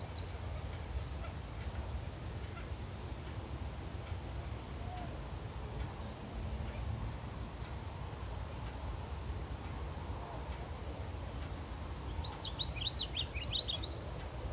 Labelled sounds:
Cattle Tyrant (Machetornis rixosa)
- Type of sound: call, song
- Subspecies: rixosa
- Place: Estação Imunana, Guapimirim, Rio de Janeiro, Brazil
- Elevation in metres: 0
- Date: 2021-08-21 08:30